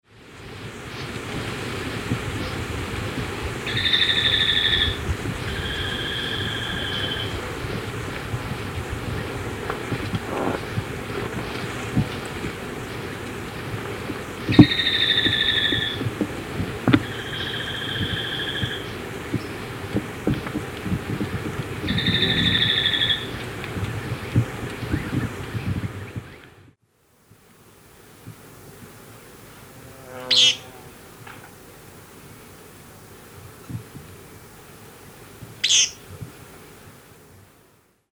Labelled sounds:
Chusquea Tapaculo (Scytalopus parkeri)
- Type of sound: call
- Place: Loja: Cajanuma, Ecuador
- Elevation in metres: 2750
- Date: 1996-12-29 16:10